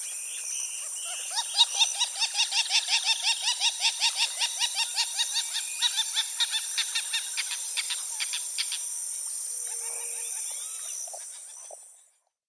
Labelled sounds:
Wattled Jacana (Jacana jacana)
- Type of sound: flight call
- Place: Reserva Ecológica de Guapi Açu (REGUA), RJ, Brazil
- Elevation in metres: 30
- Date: 2015-10-09 16:25